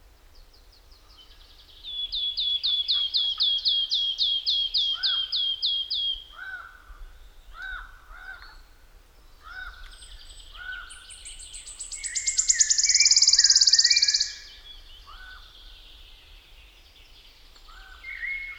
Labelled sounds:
Wood Warbler (Phylloscopus sibilatrix)
- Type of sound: song